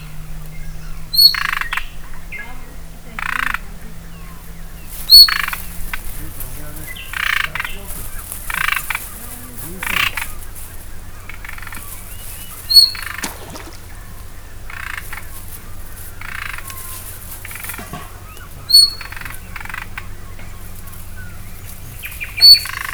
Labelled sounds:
Thrush Nightingale (Luscinia luscinia)
- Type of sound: call